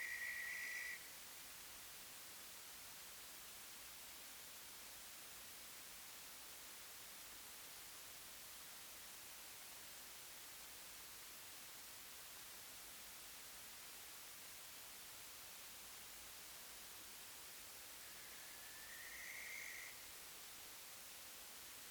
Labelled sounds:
Western Barn Owl (Tyto alba)
- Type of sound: nocturnal flight call